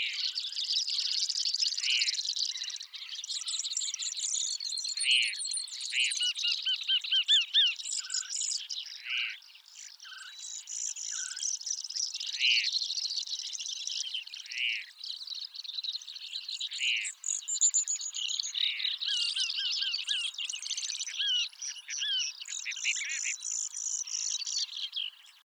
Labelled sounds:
Brewer's Sparrow (Spizella breweri)
- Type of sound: song